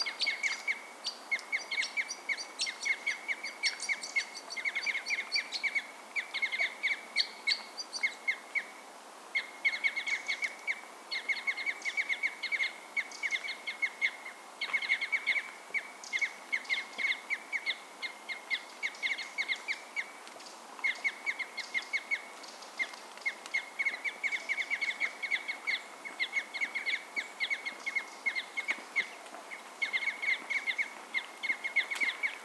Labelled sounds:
Red Crossbill (Loxia curvirostra)
- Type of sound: alarm call